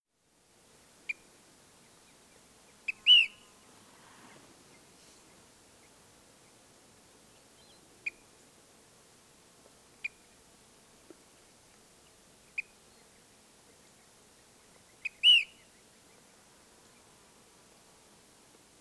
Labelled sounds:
Ash-throated Flycatcher (Myiarchus cinerascens)
- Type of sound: song
- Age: adult
- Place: San Pedro River, Sierra Vista, Arizona, United States
- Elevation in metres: 1200
- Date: 2001-04-30 07:00
- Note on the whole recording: Two Sennheiser mics with an analog recording from a cassette recorder